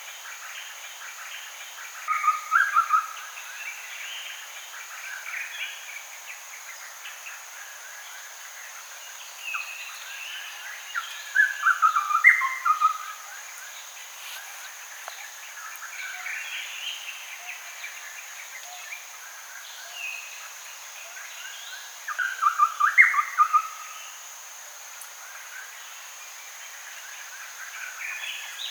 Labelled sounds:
Yellow-throated Nicator (Nicator vireo)
- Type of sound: call
- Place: Semuliki Forest NP, Uganda
- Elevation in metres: 700
- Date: 2018-08-04 10:00
- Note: Natural recording of single individual calling about 10 meters high in dead tree covered with vines, with no other Nicators apparent. It is the same individual recorded in XC432580, but several minutes later after it moved down the tree and more in the open